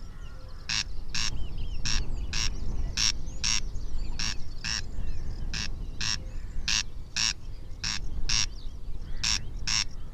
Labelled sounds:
Corn Crake (Crex crex)
- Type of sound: song